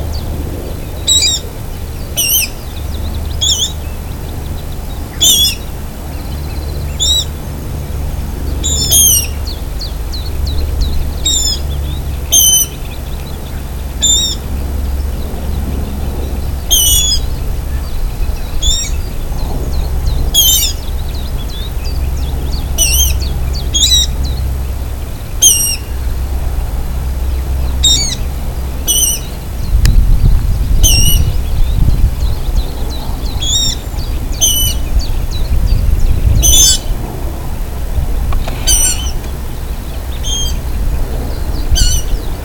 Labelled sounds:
Water Rail (Rallus aquaticus)